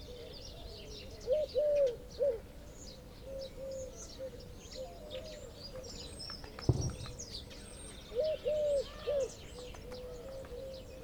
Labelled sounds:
Eurasian Collared Dove (Streptopelia decaocto)